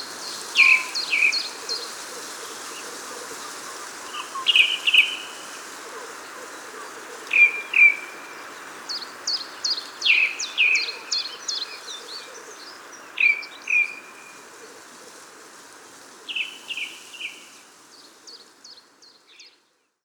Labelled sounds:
Ring Ouzel (Turdus torquatus)
- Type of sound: song